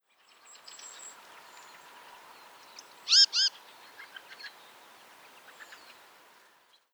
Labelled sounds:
Fieldfare (Turdus pilaris)
- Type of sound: flight call
- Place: Sääre, Saaremaa Parish, Saare County, Estonia
- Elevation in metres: 0
- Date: 2021-10-14 08:30